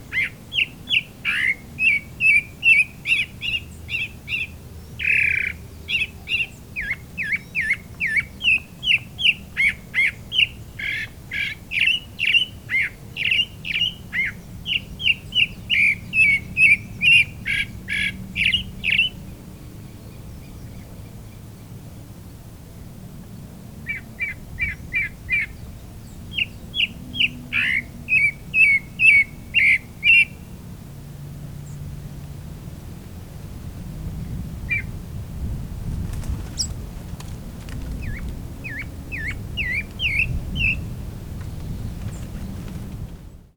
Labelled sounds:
Pale-breasted Thrush (Turdus leucomelas)